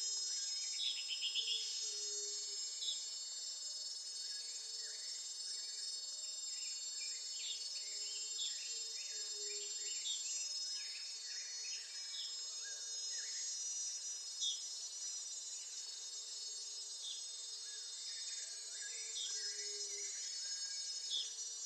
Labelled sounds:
Canyon Wren (Catherpes mexicanus)